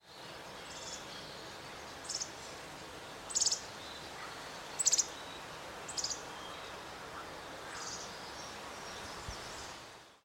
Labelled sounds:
European Serin (Serinus serinus)
- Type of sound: flight call
- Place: Fontvieille, Bouches-du-Rhône, Provence-Alpes-Côte d'Azur, France
- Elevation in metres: 20
- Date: 2020-06-21 08:30